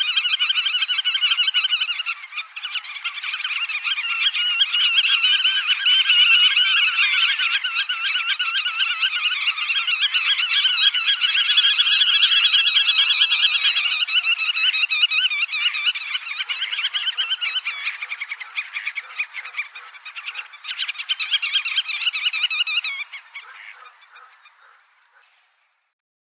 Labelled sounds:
Black-tailed Godwit (Limosa limosa)